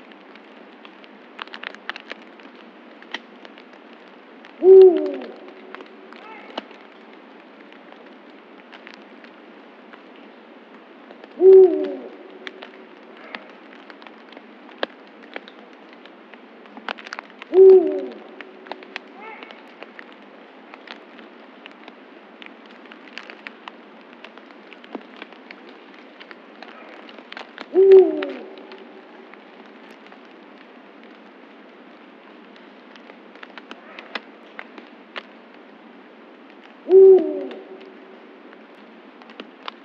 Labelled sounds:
Eurasian Eagle-Owl (Bubo bubo)